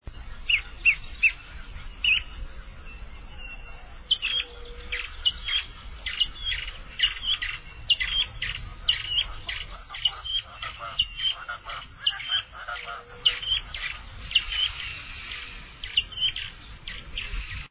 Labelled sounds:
Rusty-backed Antwren (Formicivora rufa)
- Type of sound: call, song
- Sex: female, male
- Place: Yacuma, Beni Department, Bolivia
- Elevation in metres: 190
- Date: 1998-10-03 06:30
- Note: A duet of a pair of birds perched in low dense shrubs. Early in the morning with voices of other bird species particularly Ortalis guttata